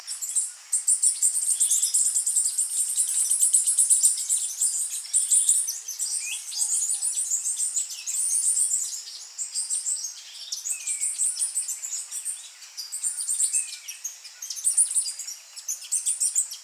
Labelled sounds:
Opal-rumped Tanager (Tangara velia)
- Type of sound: call
- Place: Sani Lodge, Sucumbíos, Ecuador
- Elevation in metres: 240
- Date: 2019-06-29 10:00
- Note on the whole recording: calls of a small group